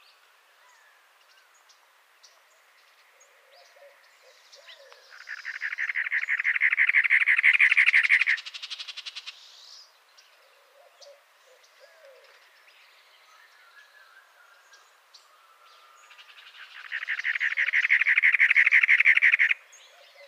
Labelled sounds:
Cactus Wren (Campylorhynchus brunneicapillus)
- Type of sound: song